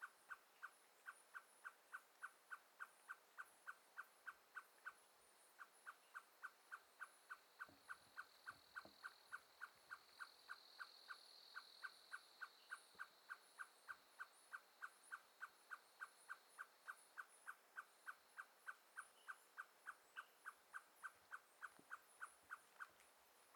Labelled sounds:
Blackish Tapaculo (Scytalopus latrans)
- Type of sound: song